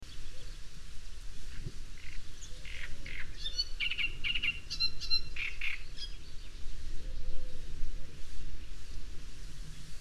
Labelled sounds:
Great Reed Warbler (Acrocephalus arundinaceus)
- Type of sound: song
- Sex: male
- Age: adult
- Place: Arles, Bouches-du-Rhone, Provence-Alpes-Côte d'Azur, France
- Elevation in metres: 0
- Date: 2018-05-11 07:00